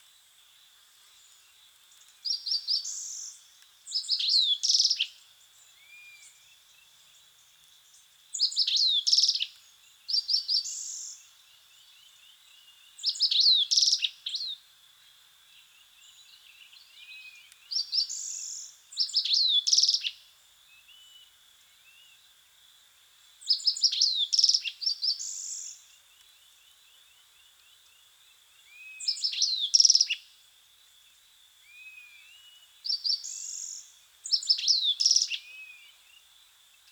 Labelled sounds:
Yellow-eyed Junco (Junco phaeonotus)